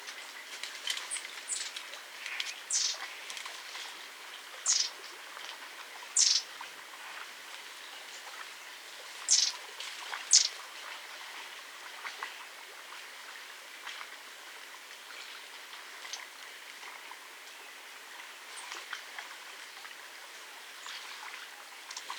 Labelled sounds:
Long-tailed Tit (Aegithalos caudatus)
- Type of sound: call, song
- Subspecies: irbii
- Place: Bonifacio, Corse-du-Sud, Corse, France
- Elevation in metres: 20
- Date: 2019-04-09 14:30